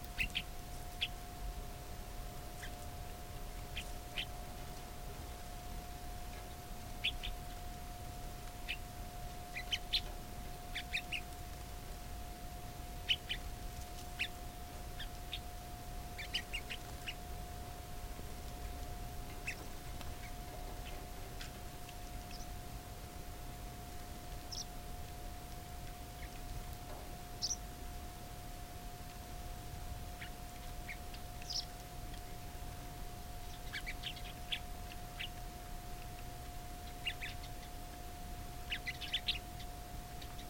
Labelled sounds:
Grey-crowned Rosy Finch (Leucosticte tephrocotis)
- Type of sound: call